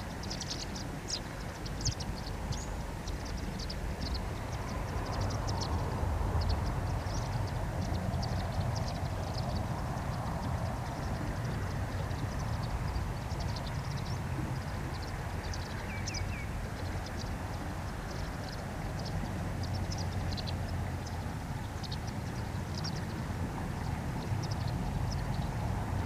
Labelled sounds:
White Wagtail (Motacilla alba)
- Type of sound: flight call